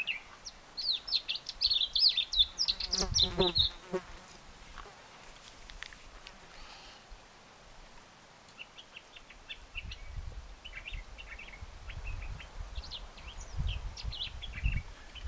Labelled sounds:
Orange River White-eye (Zosterops pallidus)